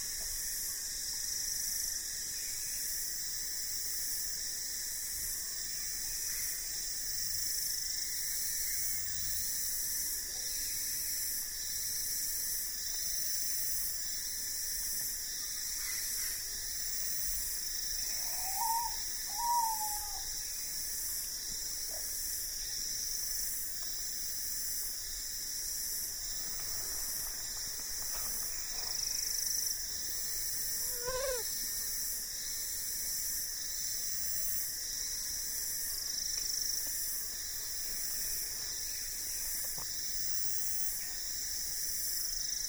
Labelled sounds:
Sula Pitta (Erythropitta dohertyi)
- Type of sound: song